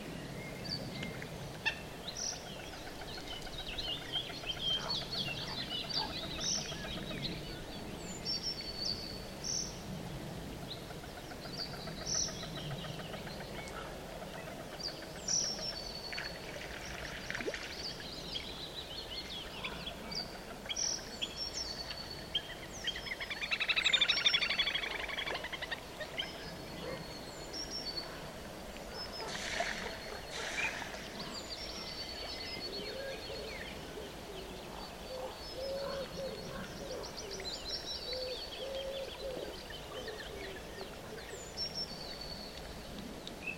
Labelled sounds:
Little Grebe (Tachybaptus ruficollis)
- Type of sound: song
- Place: Brånestad, Gamleby, Sweden
- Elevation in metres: 30
- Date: 2018-04-29 13:00